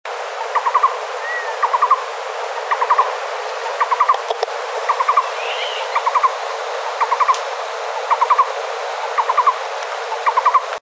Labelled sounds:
Indochinese Barbet (Psilopogon annamensis)
- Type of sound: call
- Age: adult
- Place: Ngoc Linh Nature Reserve, Đắk Glei District, Kon Tum, Vietnam
- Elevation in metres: 1900
- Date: 2023-03-11 12:30
- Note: Same as XC798588 & XC798589